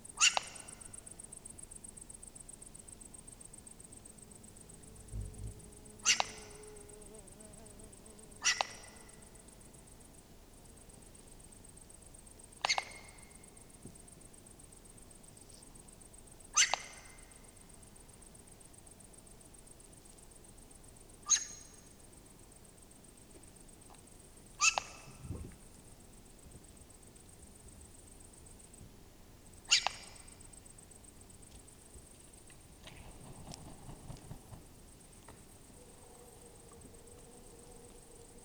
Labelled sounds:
Ural Owl (Strix uralensis)